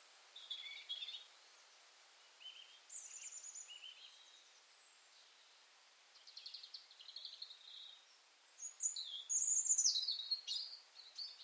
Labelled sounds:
European Robin (Erithacus rubecula)
- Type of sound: song